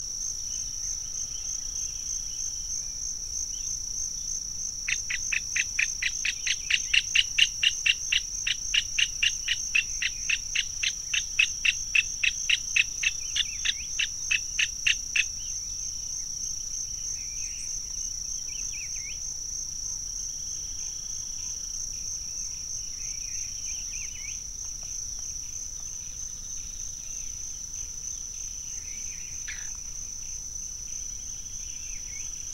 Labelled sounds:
Russet-crowned Crake (Rufirallus viridis)
- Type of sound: call
- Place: Sao Francisco do Conde, Bahia, Brazil
- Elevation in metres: 0
- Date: 2004-02-07 06:30
- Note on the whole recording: ID certainty 100%. (Archiv. tape 309 side A track 29 seq. C)